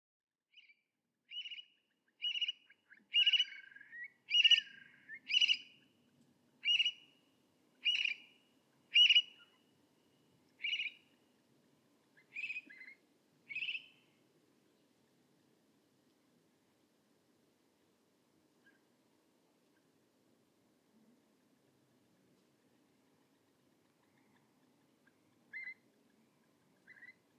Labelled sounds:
Eurasian Stone-curlew (Burhinus oedicnemus)
- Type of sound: call, song
- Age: adult
- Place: Lusignac, Les Roussies ouest, France
- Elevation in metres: 80
- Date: 2024-03-22 23:02